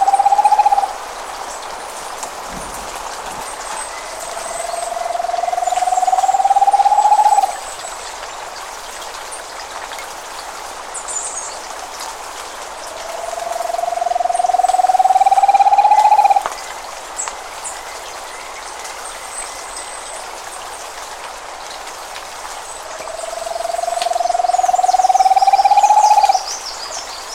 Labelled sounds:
Undulated Antpitta (Grallaria squamigera)
- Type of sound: song